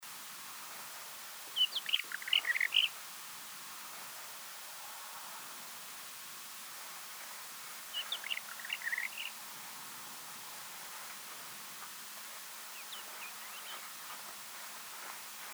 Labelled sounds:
Red-rumped Wheatear (Oenanthe moesta)
- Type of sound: song
- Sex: female
- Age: adult
- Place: N10 to Izoumgane, Tinghir Province, Drâa-Tafilalet, Morocco
- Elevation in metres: 1600
- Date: 2022-12-06 10:02